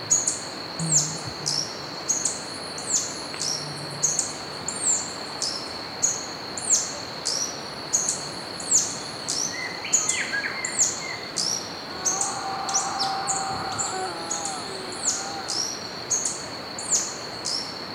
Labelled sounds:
Lazuline Sabrewing (Campylopterus falcatus)
- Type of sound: song